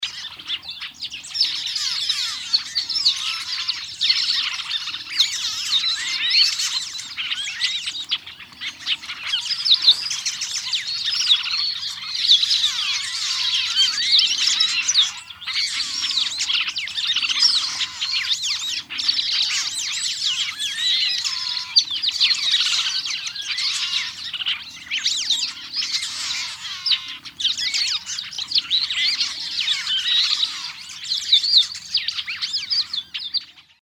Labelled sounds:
Yellow-winged Blackbird (Agelasticus thilius)
- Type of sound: call
- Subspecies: petersii
- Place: Baía de Guaratuba, SC, Brazil
- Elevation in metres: 10
- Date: 2002-07-01 17:00